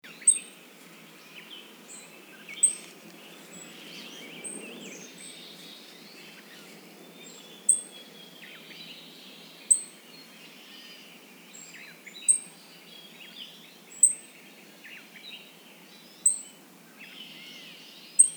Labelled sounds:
Rose-breasted Grosbeak (Pheucticus ludovicianus)
- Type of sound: alarm call
- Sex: male
- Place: Campton Forest Preserve, Kane County, Illinois, United States
- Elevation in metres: 260
- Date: 2017-06-13 07:37
- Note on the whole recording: High pitched, Song Sparrow-like tink calls from an adult male at eye level that seemed agitated